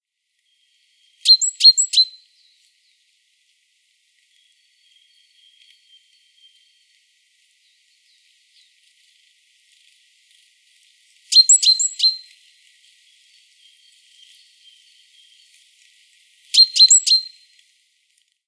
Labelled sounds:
Great Tit (Parus major)
- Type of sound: alarm call
- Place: Riesewohld 2, Dithmarschen, Schleswig-Holstein, Germany
- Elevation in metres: 70
- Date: 2013-04-13 15:12
- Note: Birds calling in mixed forest